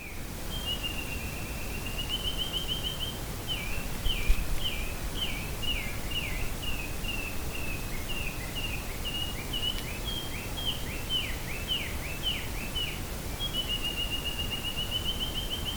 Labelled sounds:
Bearded Scrub Robin (Cercotrichas quadrivirgata)
- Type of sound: song
- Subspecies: quadrivirgata
- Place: Masuku Lodge, Choma, Southern, Zambia
- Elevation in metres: 1200
- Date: 2013-03-05 06:45
- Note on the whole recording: Singing in dense thickets. With C. Spottiswoode & students